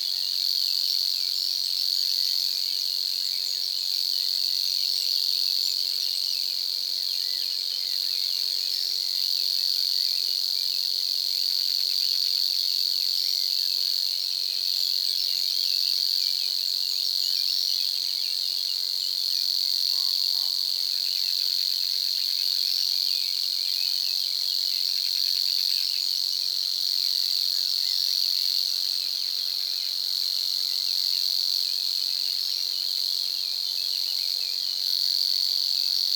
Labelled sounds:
Savi's Warbler (Locustella luscinioides)